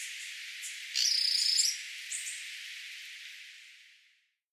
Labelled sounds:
Green Manakin (Cryptopipo holochlora)
- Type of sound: call
- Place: Zamora, Zamora, Zamora-Chinchipe, Ecuador
- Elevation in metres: 1000
- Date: 2015-01-03 15:30